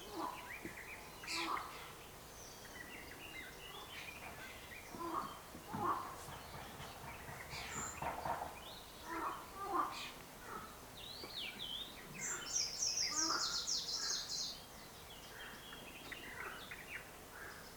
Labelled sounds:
Greenish Warbler (Phylloscopus trochiloides)
- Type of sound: song